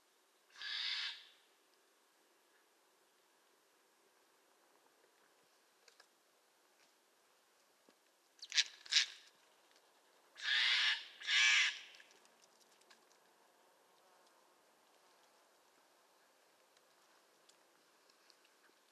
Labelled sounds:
Steller's Jay (Cyanocitta stelleri)
- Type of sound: call